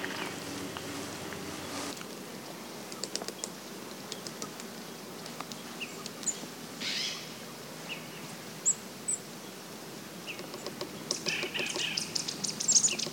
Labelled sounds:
Mountain Chickadee (Poecile gambeli)